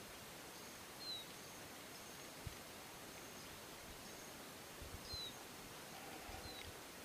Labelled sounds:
Stripe-tailed Yellow Finch (Sicalis citrina)
- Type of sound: call
- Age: adult
- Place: Parque Estadual da Serra Dourada, Mossâmedes, Goiás, Brazil
- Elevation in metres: 950
- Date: 2023-12-23 11:36
- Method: in the hand